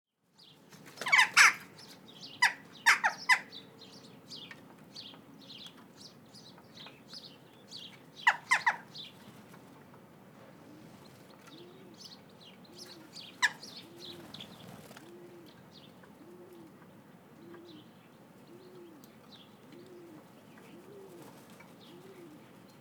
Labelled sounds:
Western Jackdaw (Coloeus monedula)
- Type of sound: call
- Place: Cordes-sur-Ciel, Tarn, Occitanie, France
- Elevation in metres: 280
- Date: 2023-01-18 11:50
- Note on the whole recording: d100 + internal mics